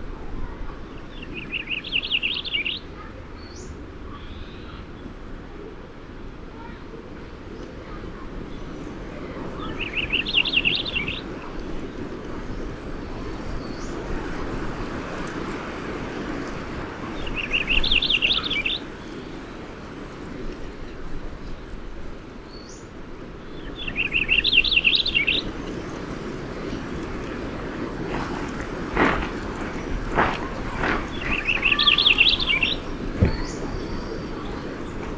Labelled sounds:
Purple Finch (Haemorhous purpureus)
- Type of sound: song